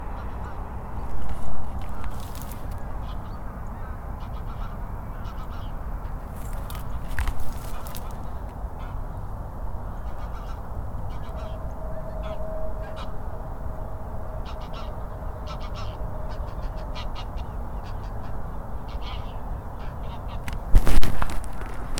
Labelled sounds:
Rustic Bunting (Emberiza rustica)
- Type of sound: flight call
- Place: Övre Föret, Uppsala, Uppsala län, Sweden
- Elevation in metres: 0
- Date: 2022-09-05 08:30